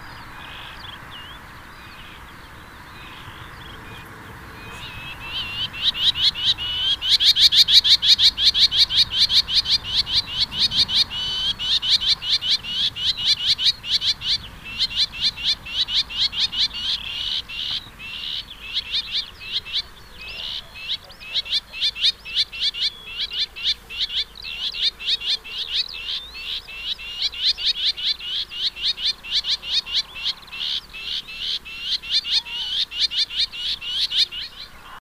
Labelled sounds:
Common Whitethroat (Curruca communis)
- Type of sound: alarm male